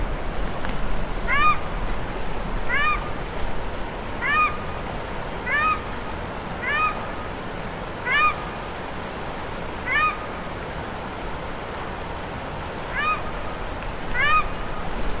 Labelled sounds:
Paradise Shelduck (Tadorna variegata)
- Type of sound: call
- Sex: female
- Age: adult
- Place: Marlborough District, Marlborough, New Zealand
- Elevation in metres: 0
- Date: 2020-11-05 10:00
- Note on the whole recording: Alone female near stream outlet into bay